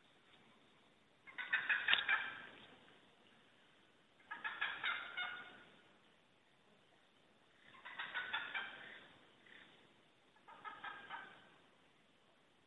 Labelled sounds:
Red-throated Caracara (Ibycter americanus)
- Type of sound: song